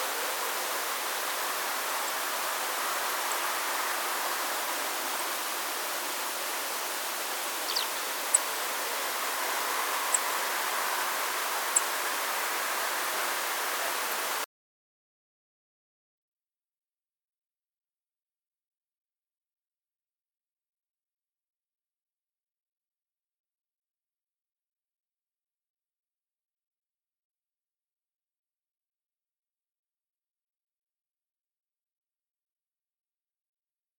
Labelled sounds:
Eurasian Skylark (Alauda arvensis)
- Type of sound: nocturnal flight call